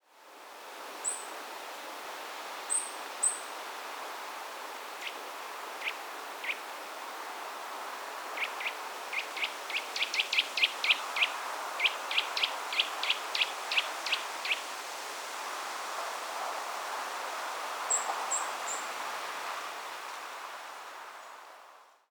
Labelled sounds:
Eurasian Nuthatch (Sitta europaea)
- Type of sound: call
- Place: Uutela, Helsinki, Uusimaa, Finland
- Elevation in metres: 10
- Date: 2021-08-13 12:00